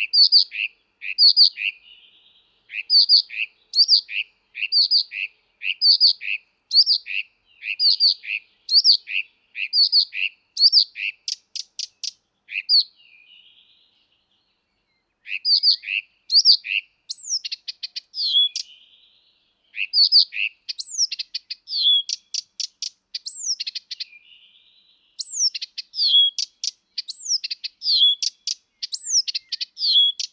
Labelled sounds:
Blyth's Reed Warbler (Acrocephalus dumetorum)
- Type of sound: song